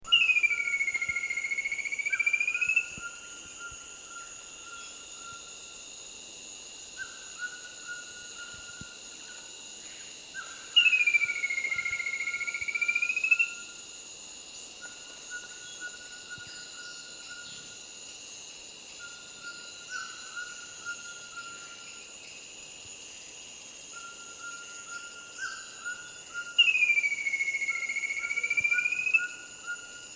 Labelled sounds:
Rufous-capped Antthrush (Formicarius colma)
- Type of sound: song
- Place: Cristalino Jungle Lodge, MT, Brazil
- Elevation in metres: 260
- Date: 2013-09-13 08:00
- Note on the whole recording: Calling from left bank Rio Teles Pires